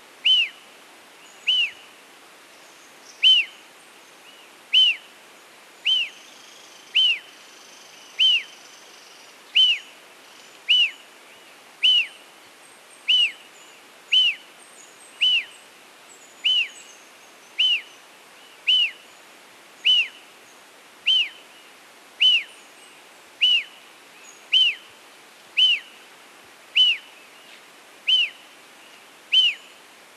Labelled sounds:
Chilean Elaenia (Elaenia chilensis)
- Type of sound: alarm call